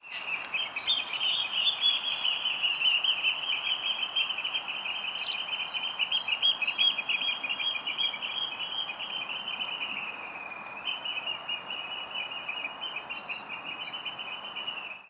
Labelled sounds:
Eurasian Oystercatcher (Haematopus ostralegus)
- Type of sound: call
- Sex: female, male
- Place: Genneper Parken, Eindhoven, Noord-Brabant, Netherlands
- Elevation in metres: 20
- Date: 2024-02-29 11:12